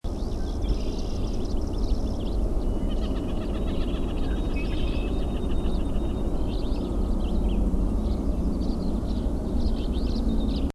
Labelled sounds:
Pied-billed Grebe (Podilymbus podiceps)
- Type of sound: call
- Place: Wood Buffalo (near Fort McMurray), Division No. 16, Alberta, Canada
- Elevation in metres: 260
- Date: 2014-06-29 05:00
- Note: From second 2 - 6, gull? tern??